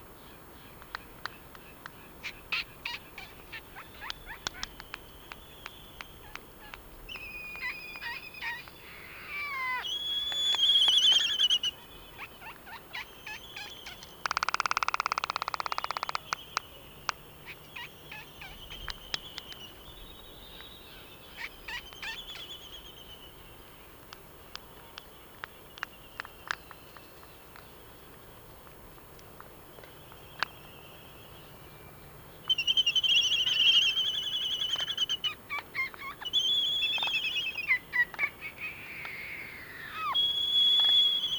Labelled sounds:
Laysan Albatross (Phoebastria immutabilis)